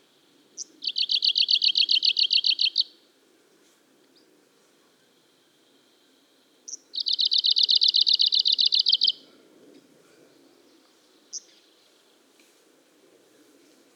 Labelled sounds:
Arctic Warbler (Phylloscopus borealis)